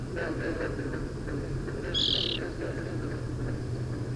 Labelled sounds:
Virginia Rail (Rallus limicola)
- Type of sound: nocturnal flight call
- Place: Township Of Cavan Monaghan (near Millbrook), Peterborough County, Ontario, Canada
- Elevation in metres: 260
- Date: 2023-06-03 01:30